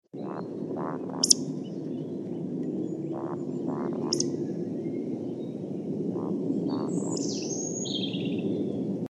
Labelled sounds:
Eurasian Woodcock (Scolopax rusticola)
- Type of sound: song
- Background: Merel)
- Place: Waharday, Luxembourg, Belgium
- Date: 2007-05-12 21:20